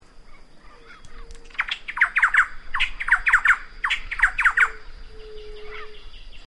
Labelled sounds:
Thrush-like Wren (Campylorhynchus turdinus)
- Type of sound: song
- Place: Pantanal Wildlife Center, MT, Brazil
- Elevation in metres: 110
- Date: 2011-09-01 05:42
- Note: Burst of song at close range. Habitat is tropical deciduous woodland in dry season